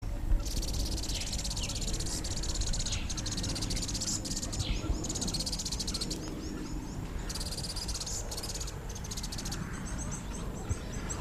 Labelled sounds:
Burnt-necked Eremomela (Eremomela usticollis)
- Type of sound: call
- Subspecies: usticollis
- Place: Save Valley Conservancy, Zimbabwe
- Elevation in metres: 550
- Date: 2013-03-28 08:50
- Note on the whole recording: Chattering of a party of 4 birds